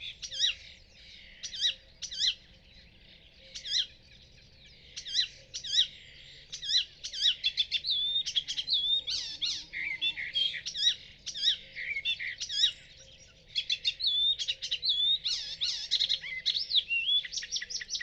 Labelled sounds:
Icterine Warbler (Hippolais icterina)
- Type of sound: song